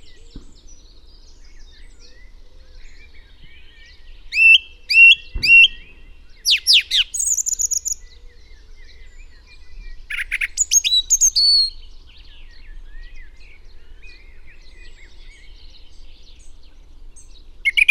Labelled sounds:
Song Thrush (Turdus philomelos)
- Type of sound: song